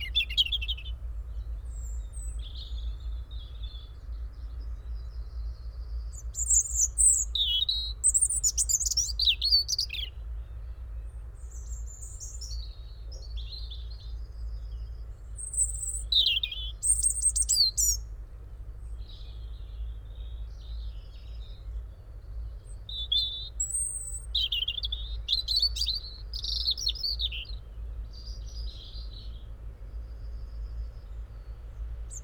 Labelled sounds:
European Robin (Erithacus rubecula)
- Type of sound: song